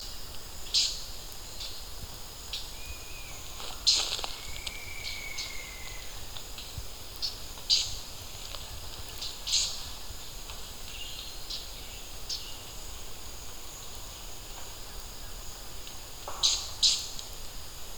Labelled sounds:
Wedge-billed Woodcreeper (Glyphorynchus spirurus)